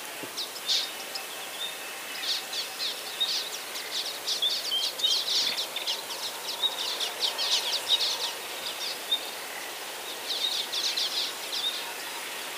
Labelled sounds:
Common Waxbill (Estrilda astrild)
- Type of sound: call
- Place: Tierra de Barros (near Llera), Badajoz, Extremadura, Spain
- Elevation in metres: 340
- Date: 2020-06-03 21:30